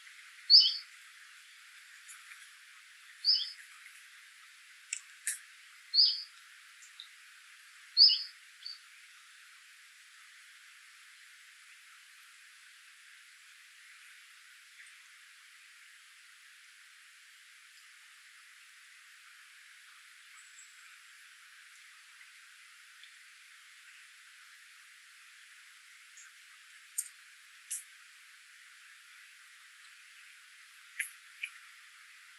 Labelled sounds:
Common Chiffchaff (Phylloscopus collybita)
- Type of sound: call